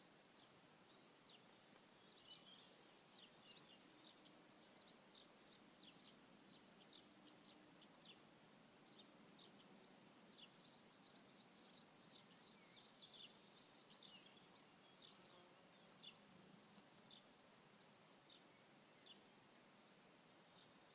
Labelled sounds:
Cirl Bunting (Emberiza cirlus)